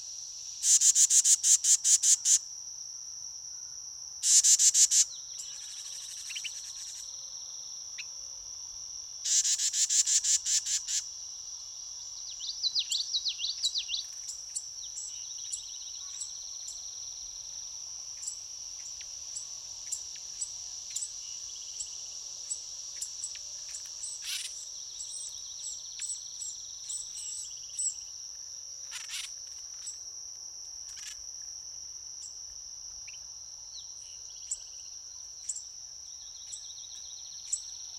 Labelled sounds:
Carolina Wren (Thryothorus ludovicianus)